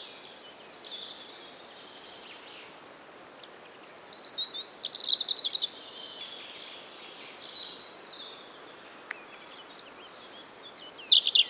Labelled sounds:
European Robin (Erithacus rubecula)
- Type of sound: song